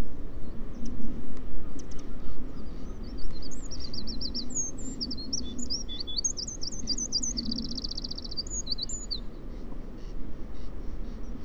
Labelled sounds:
Eurasian Wren (Troglodytes troglodytes)
- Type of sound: call, song
- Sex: male
- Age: adult
- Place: Tory Island, County Donegal, County Donegal, Ireland
- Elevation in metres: 10
- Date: 2023-06-17 22:30